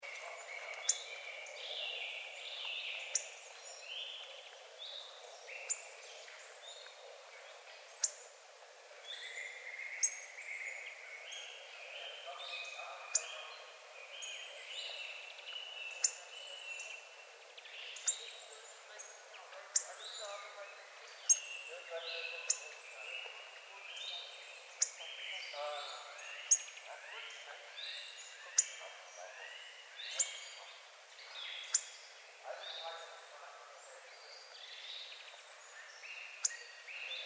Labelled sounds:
Hawfinch (Coccothraustes coccothraustes)
- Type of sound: call
- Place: Naturpark Stromberg-Heuchelberg, Baden-Württemberg, Germany
- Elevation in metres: 400
- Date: 2014-03-02